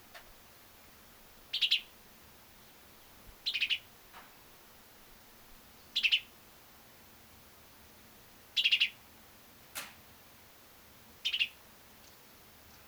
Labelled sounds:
Southern Grey-headed Sparrow (Passer diffusus)
- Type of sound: call